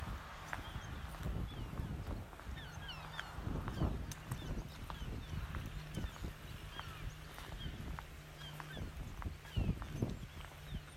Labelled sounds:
European Herring Gull (Larus argentatus)
- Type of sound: call
- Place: Lahinch, County Clare, Ireland
- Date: 2018-08-18 12:30